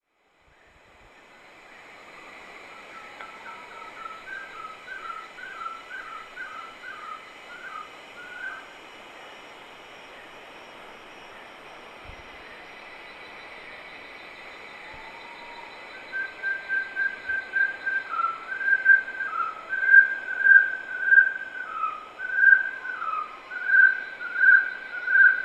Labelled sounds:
Green-legged Partridge (Tropicoperdix chloropus)
- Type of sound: song
- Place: Headquarters Area, Khao Soi Dao Wildlife Sanctuary, Thailand
- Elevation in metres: 300
- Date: 2014-06-26 09:45
- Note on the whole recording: Part of a 12-minute recording